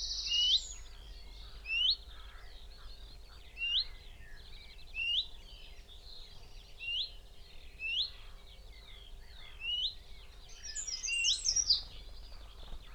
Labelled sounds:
Willow Warbler (Phylloscopus trochilus)